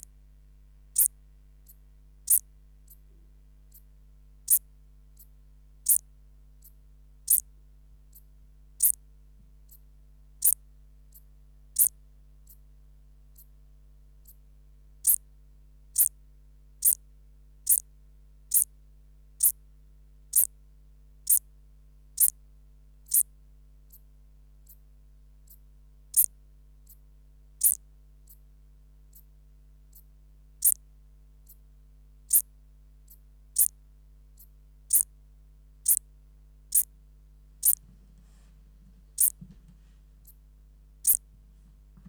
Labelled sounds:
Uvarov's Marbled Bush-cricket (Eupholidoptera uvarovi)
- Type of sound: calling song